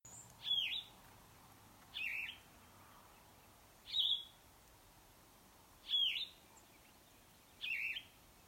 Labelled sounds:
Yellow-throated Vireo (Vireo flavifrons)
- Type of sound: song
- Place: Kerr Wildlife Management Area, Kerr County, Texas, United States
- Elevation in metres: 650
- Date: 2019-03-13 10:00